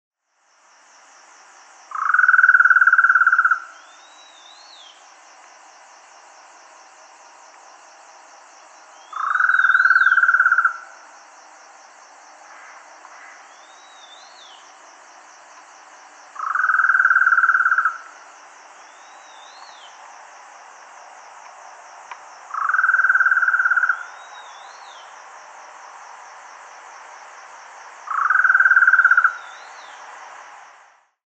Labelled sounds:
Golden-naped Barbet (Psilopogon pulcherrimus)